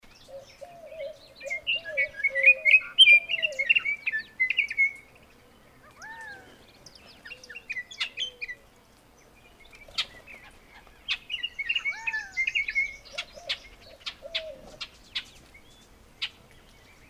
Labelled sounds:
Scott's Oriole (Icterus parisorum)
- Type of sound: song
- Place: Portal, Arizona, United States
- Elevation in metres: 1400
- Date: 2011-05-12 13:28
- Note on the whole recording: multiple males in a song contest, a regular event in May; the species does not breed at this exact congregation, but clusters here for food in spring, before dispersing 1/2+ km away to breed